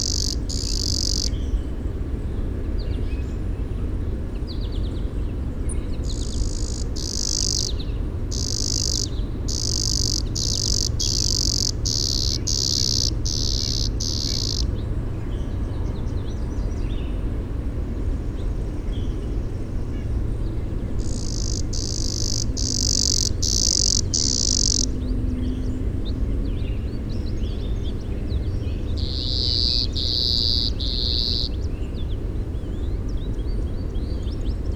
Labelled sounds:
Clay-colored Sparrow (Spizella pallida)
- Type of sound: song